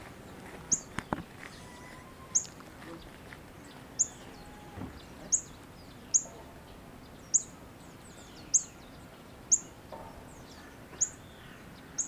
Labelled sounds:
Ashy-throated Warbler (Phylloscopus maculipennis)
- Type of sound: call, song
- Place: Sarahan, Shimla, Himachal Pradesh, India
- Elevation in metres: 2300
- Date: 2016-11-06 10:55
- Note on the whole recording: Single individual was heard calling from a tree on the roadside. The individual also sang for a very short duration